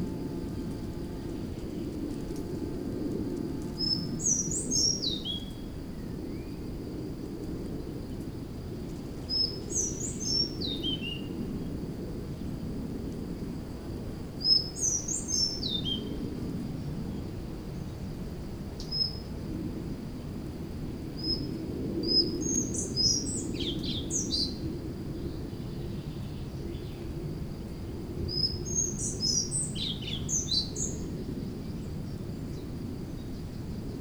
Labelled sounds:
Collared Flycatcher (Ficedula albicollis)